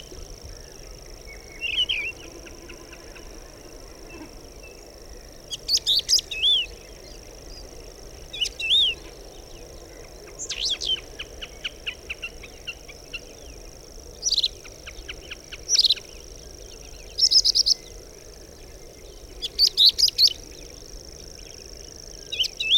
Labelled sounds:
Whinchat (Saxicola rubetra)
- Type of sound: song